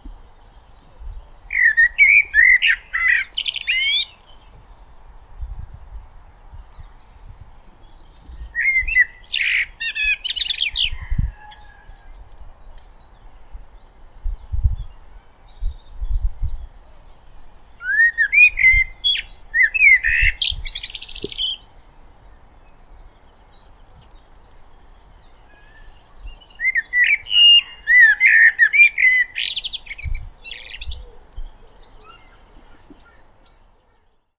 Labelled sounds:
Common Blackbird (Turdus merula)
- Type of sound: song